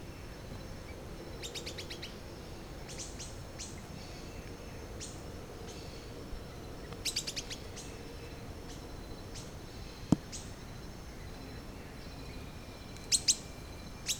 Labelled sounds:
Southern Chestnut-tailed Antbird (Sciaphylax hemimelaena)
- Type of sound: song